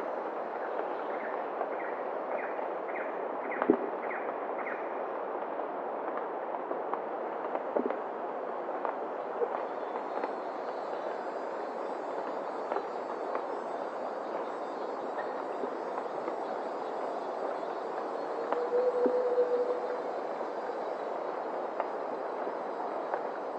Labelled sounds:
Variegated Antpitta (Grallaria varia)
- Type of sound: song